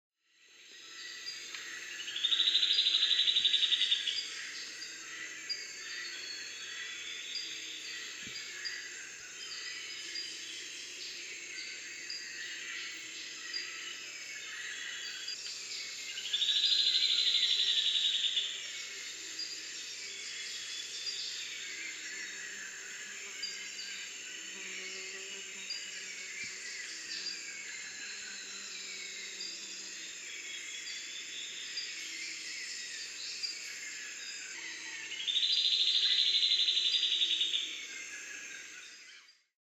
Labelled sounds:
Guianan Woodcreeper (Lepidocolaptes albolineatus)
- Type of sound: song
- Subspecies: albolineatus
- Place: Mozeskreek area, W Suriname, Suriname
- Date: 2014-03-14 07:00